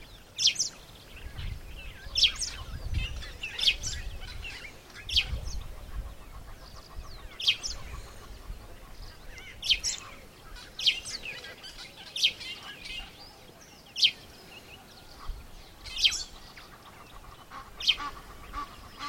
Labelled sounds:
Kenya Sparrow (Passer rufocinctus)
- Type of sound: call
- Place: Ol Pajeta Conservancy, Laikipia, Kenya
- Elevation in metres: 1800
- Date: 2015-05-02 07:00